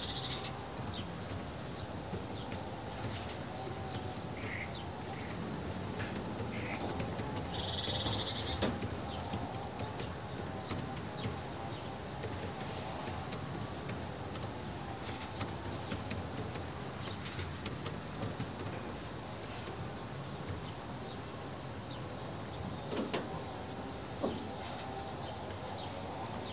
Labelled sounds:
Eurasian Blue Tit (Cyanistes caeruleus)
- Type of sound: call